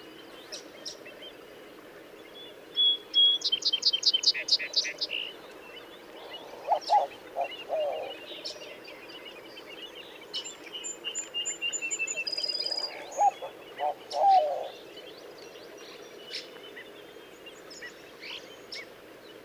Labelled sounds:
White-winged Dove (Zenaida asiatica)
- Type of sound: song